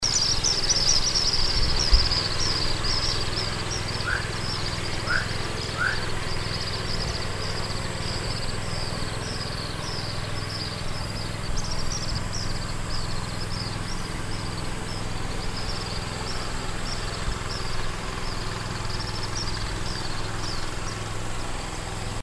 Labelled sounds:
Silver-rumped Spinetail (Rhaphidura leucopygialis)
- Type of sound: flight call
- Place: Ulu Mudah, Kedah (nr Earth Lodge), Malaysia
- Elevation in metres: 120
- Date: 2011-11-13 15:00
- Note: A group of at least 60 chasing each other around. Unfortunately a boat arriving spoils the recording